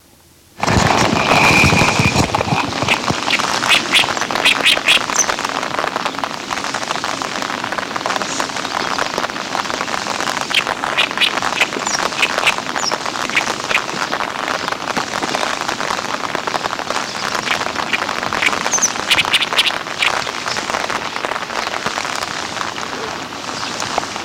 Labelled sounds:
Oriental Reed Warbler (Acrocephalus orientalis)
- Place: De Friz Peninsula, Primorye, Russian Federation
- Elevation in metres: 10
- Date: 1997-05-19 10:00